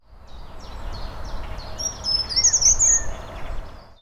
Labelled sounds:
Short-toed Treecreeper (Certhia brachydactyla)
- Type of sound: song
- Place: Park Północny (near Tychy), Tychy, śląskie, Poland
- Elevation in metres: 260
- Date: 2019-04-17 11:10
- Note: City park, ZOOM H1n